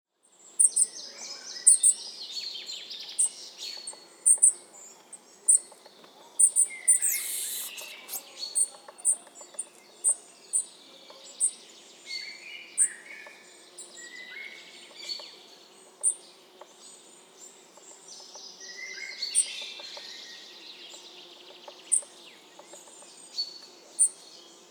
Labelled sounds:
European Robin (Erithacus rubecula)
- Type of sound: begging call
- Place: Naharkhoran, Gorgan, Golestan Province, Iran
- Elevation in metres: 750
- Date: 2022-04-27 12:15